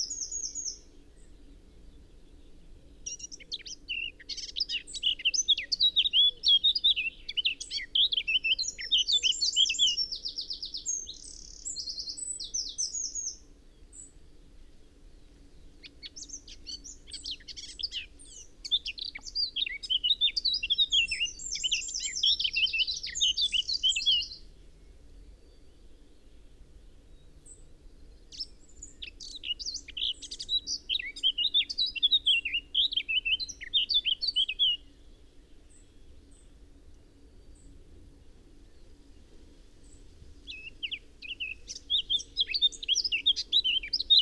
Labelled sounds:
Eurasian Blackcap (Sylvia atricapilla)
- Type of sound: song